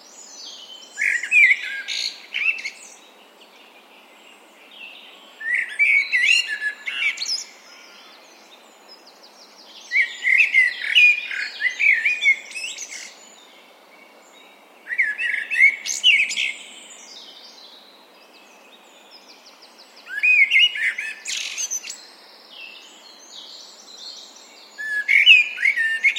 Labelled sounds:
Common Blackbird (Turdus merula)
- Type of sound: song